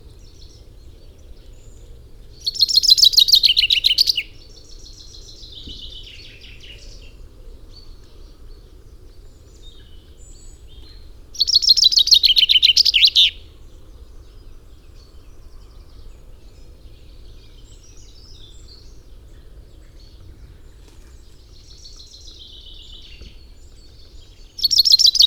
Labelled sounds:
Common Chaffinch (Fringilla coelebs)
- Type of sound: song
- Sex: male
- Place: Ryedale District (near West Lutton), North Yorkshire, England, United Kingdom
- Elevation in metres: 100
- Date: 2012-02-25 07:51